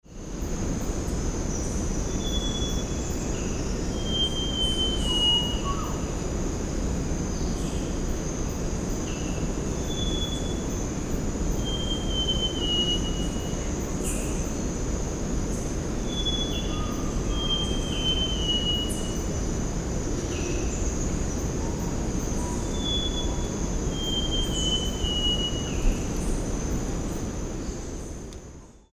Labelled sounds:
Rusty Mouse-warbler (Origma murina)
- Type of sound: Song
- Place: Baia River, Western Province, Papua New Guinea
- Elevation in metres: 360
- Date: 2008-02-12 8:15